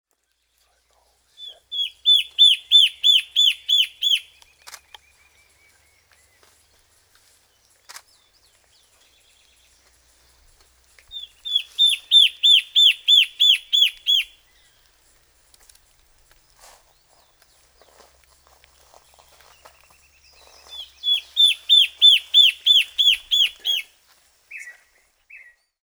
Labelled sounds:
Slender Antbird (Rhopornis ardesiacus)
- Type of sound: canto
- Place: Mata de Cipó de Boa Nova, Brazil
- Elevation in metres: 830
- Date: 2020-01-24 12:10